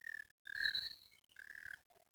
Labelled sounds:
European mole cricket (Gryllotalpa gryllotalpa)
- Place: Arrondissement de Troyes (near Paisy-Cosdon), Aube, Grand Est, France
- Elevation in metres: 120
- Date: 2022-05-24 16:30
- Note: Heard clearly, never seen. Possibly a juvenile. I removed the gaps between the vocalizations on the file as there was another bird calling. I have heard this sound other times these past couple weeks, always in wooded areas or thick bushes. Unfortunately only have a phone to record